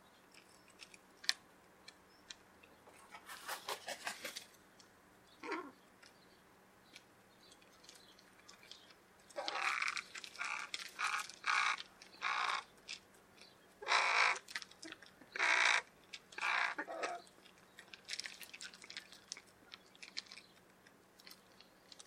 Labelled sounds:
Hooded Crow (Corvus cornix)